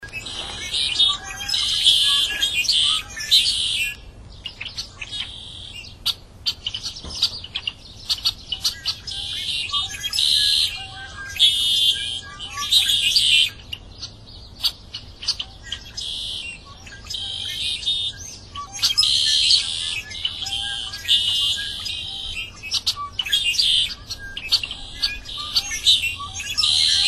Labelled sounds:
Red-winged Blackbird (Agelaius phoeniceus)
- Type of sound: call, song
- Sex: male
- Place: Witty's Lagoon, Metchosin, Vancouver Island, BC, Canada
- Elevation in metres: 10
- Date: 2014-02-08 11:00
- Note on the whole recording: Vocalizations from group of ~15 males